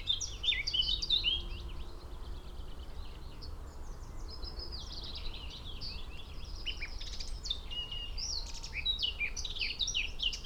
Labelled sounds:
Eurasian Blackcap (Sylvia atricapilla)
- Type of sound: song